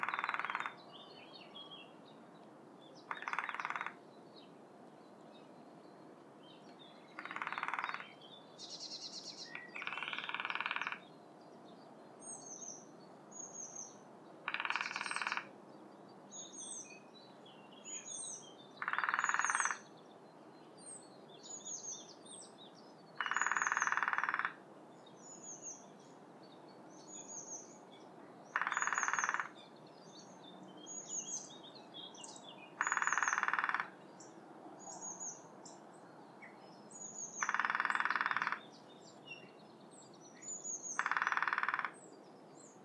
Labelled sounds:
Lesser Spotted Woodpecker (Dryobates minor)
- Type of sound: drumming
- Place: Oder-Spree (near Storkow (Mark)), Brandenburg, Germany
- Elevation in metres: 40
- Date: 2021-05-06 05:53